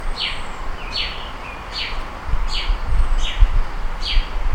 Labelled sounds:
Black-backed Puffback (Dryoscopus cubla)
- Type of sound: call
- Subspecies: cubla
- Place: South Ridge, Berea, Durban Metro, KwaZulu-Natal, South Africa
- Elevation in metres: 140
- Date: 2017-11-05 14:30
- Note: One of the calls while foraging/gleaning through mid canopy - slower tempo